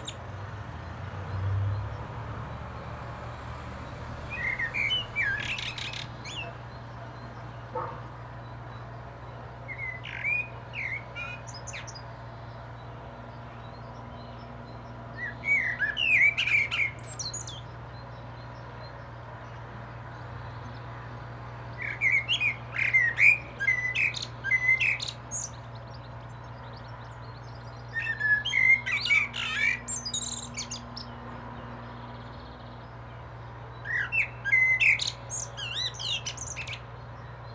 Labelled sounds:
Common Blackbird (Turdus merula)
- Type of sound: song